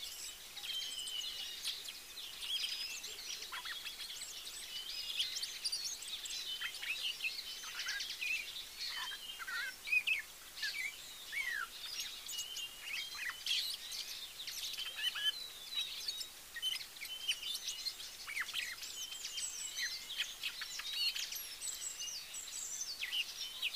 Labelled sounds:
Common Linnet (Linaria cannabina)